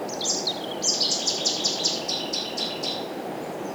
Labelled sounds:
Cetti's Warbler (Cettia cetti)
- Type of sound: song
- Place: Vila Nova de Cacela (near Tavira), Vila Real de Santo António, Faro, Portugal
- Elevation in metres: 0
- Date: 2019-10-25 18:36